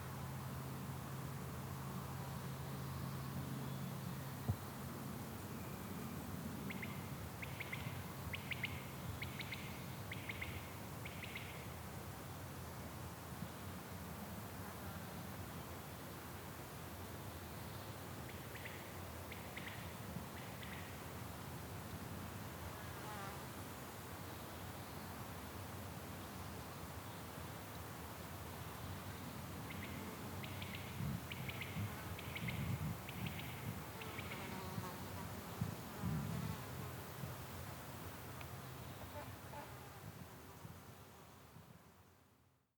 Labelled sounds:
Common Quail (Coturnix coturnix)
- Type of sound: song